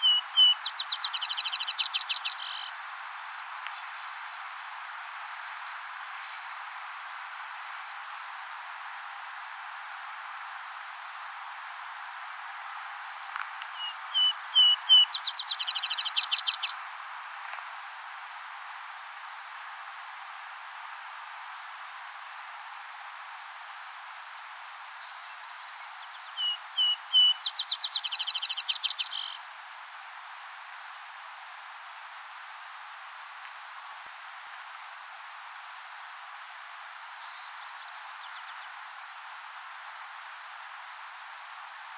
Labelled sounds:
Vesper Sparrow (Pooecetes gramineus)
- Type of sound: song